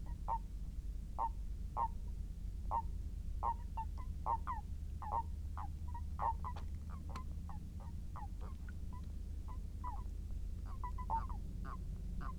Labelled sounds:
Common Toad (Bufo bufo)
- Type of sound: advertisement call